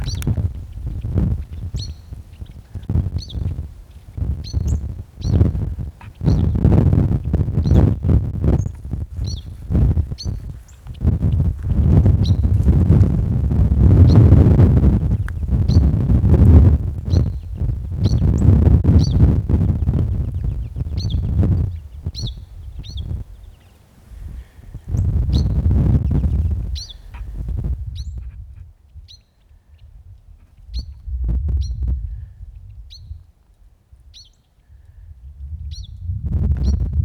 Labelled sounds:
Harris's Sparrow (Zonotrichia querula)
- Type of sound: alarm call, call
- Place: 2 (near Stonewall), De Soto Parish, Louisiana, United States
- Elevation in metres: 80
- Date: 2013-01-04 13:58
- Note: WIND!/other - better at end. Male calling at Hubert Hervey's- perched in privet along fence. Volume increased while recording during calm near end